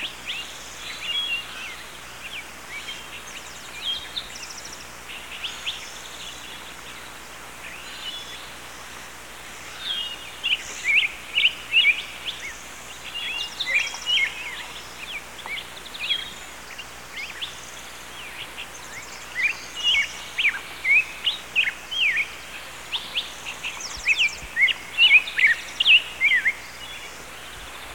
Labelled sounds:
Black-headed Grosbeak (Pheucticus melanocephalus)
- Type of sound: ID certainty 100%. (Archiv. tape 101 side B track 40 seq. A)